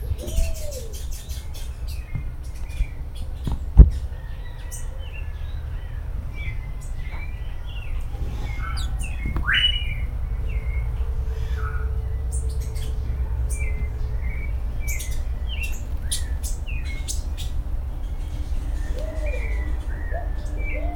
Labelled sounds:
Pale-vented Pigeon (Patagioenas cayennensis)
- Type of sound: song
- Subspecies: pallidicrissa
- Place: Copes Casa La Union, Costa Rica
- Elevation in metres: 100
- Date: 2022-04-12 09:30